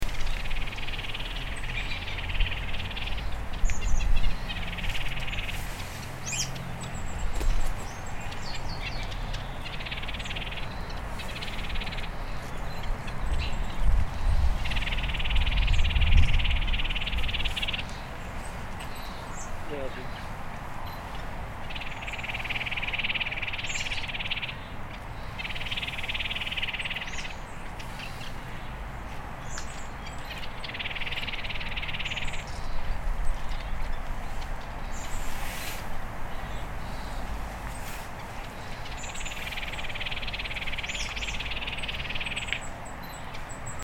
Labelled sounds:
Red-breasted Nuthatch (Sitta canadensis)
- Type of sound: call
- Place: Swan Lake, Victoria, Vancouver Island, BC, Canada
- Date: 2013-03-17 11:11